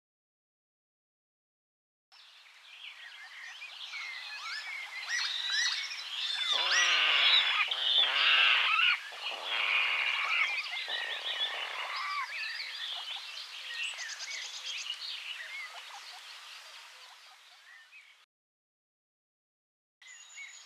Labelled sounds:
Water Rail (Rallus aquaticus)
- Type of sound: call
- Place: Zellsee S, near Paterzell, Weilheim-Schongau, Oberbayern, Bayern, Germany
- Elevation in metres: 600
- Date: 2019-05-04 08:08
- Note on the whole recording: cuts of calls in the foreground from a longtime MS-recording of more than two hours (8:08 - 10:25) in between the reed, where several Water Rails live